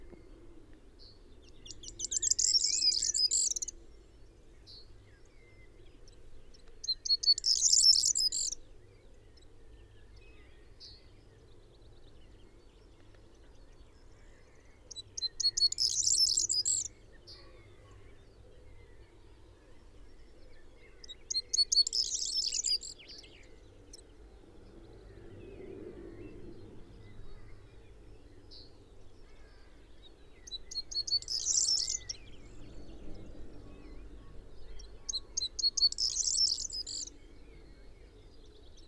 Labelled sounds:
Corn Bunting (Emberiza calandra)
- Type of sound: song
- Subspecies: calandra
- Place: Ryedale District (near West Lutton), North Yorkshire, England, United Kingdom
- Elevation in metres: 90
- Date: 2022-05-12 06:41